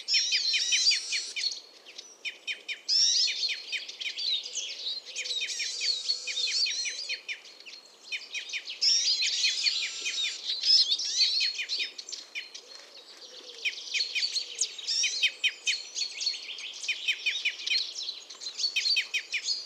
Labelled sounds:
Red Crossbill (Loxia curvirostra)